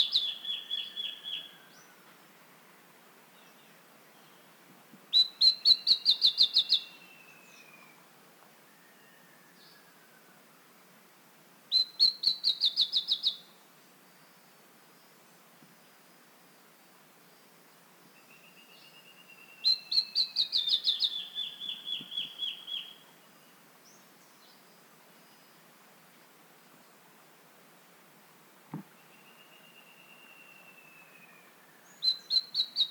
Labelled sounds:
Dull-mantled Antbird (Sipia laemosticta)
- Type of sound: Loudsong and calls